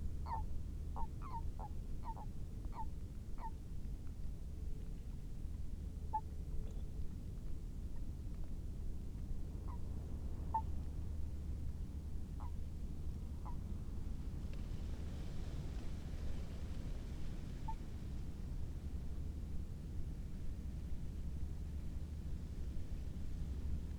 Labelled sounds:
Common Toad (Bufo bufo)
- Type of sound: advertisement call